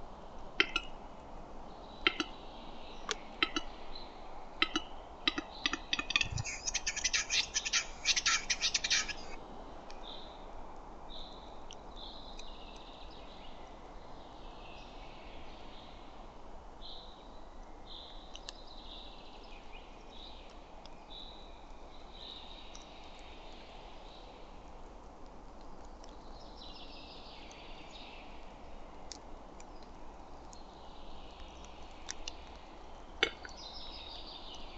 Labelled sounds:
Western Capercaillie (Tetrao urogallus)